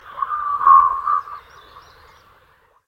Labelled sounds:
Common Merganser (Mergus merganser)
- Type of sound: song
- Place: Kassinsaari, Putkilahti, Jyväskylä, Finland
- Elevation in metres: 80
- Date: 2008-04-27 07:00